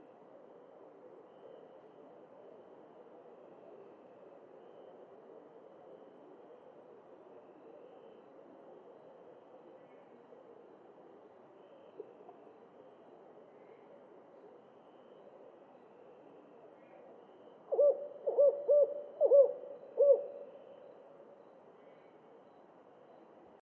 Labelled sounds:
Fulvous Owl (Strix fulvescens)
- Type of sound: song